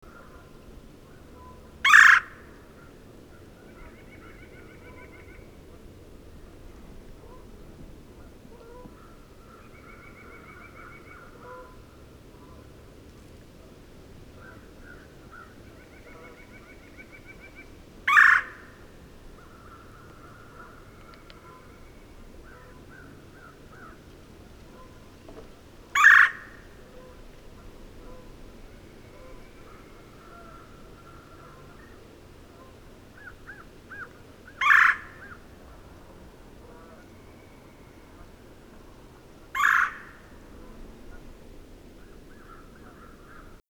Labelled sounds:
Red-bellied Woodpecker (Melanerpes carolinus)
- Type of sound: call
- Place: Lulu Lake State Natural Area, Wisconsin, United States
- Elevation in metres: 253
- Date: 2010-02-28 08:00